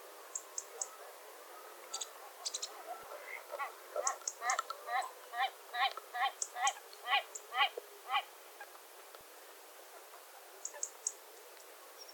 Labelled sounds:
Great Crested Grebe (Podiceps cristatus)
- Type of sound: call